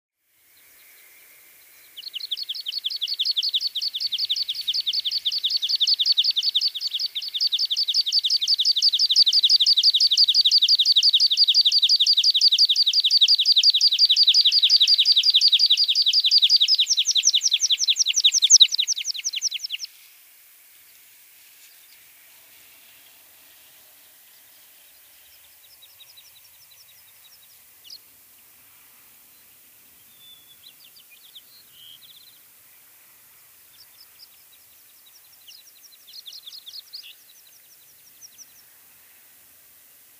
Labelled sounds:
Buff-bellied Pipit (Anthus rubescens)
- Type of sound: call, song
- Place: Beartooth Pass area, Park County, Wyoming, United States
- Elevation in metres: 3200
- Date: 2015-06-03 08:05
- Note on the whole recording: I saw most of the flight displays and they were all one bird, perhaps some shorter songs were from the ground since I didn't see them, perhaps some faint pipit vocalizations were a different bird above treeline in alpine tundra